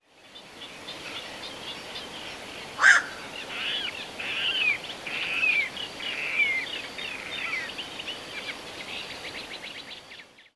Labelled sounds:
Black-crowned Night Heron (Nycticorax nycticorax)
- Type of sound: flight call
- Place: Marjal dels Moros (Sagunt), Valencia, Comunidad Valenciana, Spain
- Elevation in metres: 0
- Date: 2020-06-18 06:06
- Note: Grabado en el margen de una lámina de agua con carrizo y Tamarix